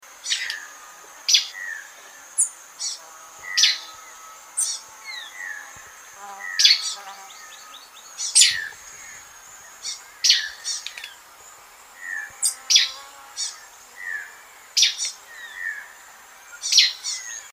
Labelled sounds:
Black-chinned Antbird (Hypocnemoides melanopogon)
- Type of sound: call
- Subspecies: melanopogon
- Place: Junglaven Lodge, Amazonas, Venezuela
- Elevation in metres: 120
- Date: 2009-03-10